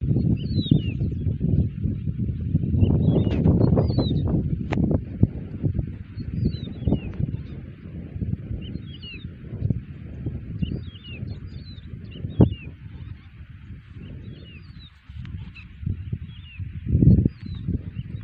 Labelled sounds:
Rufous-naped Lark (Mirafra africana)
- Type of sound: song
- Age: adult
- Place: Kuku, Loitokitok, near kuku mix secondary school, Kenya
- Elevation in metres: 1400
- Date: 2021-01-06 10:37
- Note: bird on top of a song post